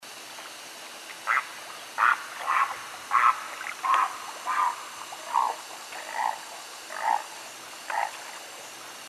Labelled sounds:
Cocoi Heron (Ardea cocoi)
- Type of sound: flight call
- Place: Rio Pixaim, Poconé, Mato Grosso, Brazil
- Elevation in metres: 110
- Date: 2007-07-07 23:10
- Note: DCB 580-12